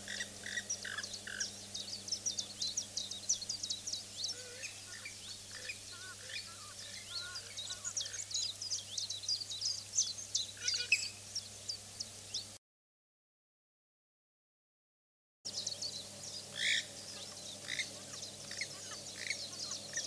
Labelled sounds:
Western Swamphen (Porphyrio porphyrio)
- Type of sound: call